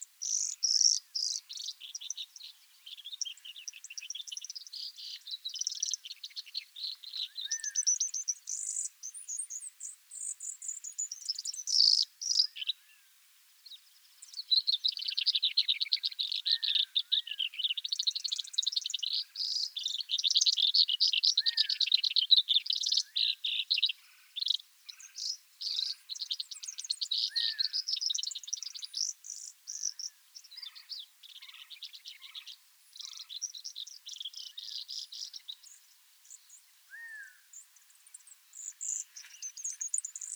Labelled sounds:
Brewer's Sparrow (Spizella breweri)
- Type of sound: song